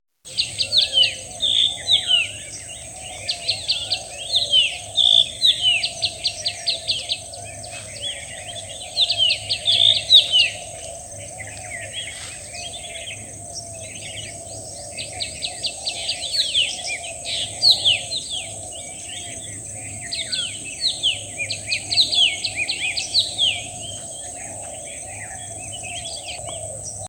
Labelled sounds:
Jerdon's Leafbird (Chloropsis jerdoni)
- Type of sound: duet, imitation, song, mimicry/imitation
- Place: Baranti Reservoir, Purulia, West Bengal, India
- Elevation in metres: 130
- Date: 2022-03-22 06:51